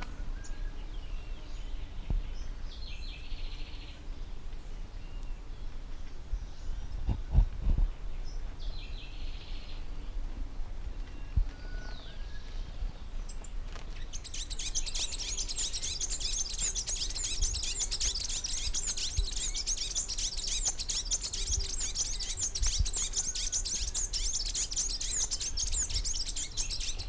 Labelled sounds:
Superciliaried Hemispingus (Thlypopsis superciliaris)